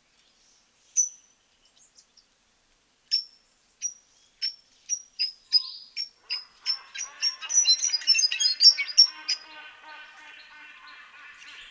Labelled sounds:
Sharpe's Starling (Poeoptera sharpii)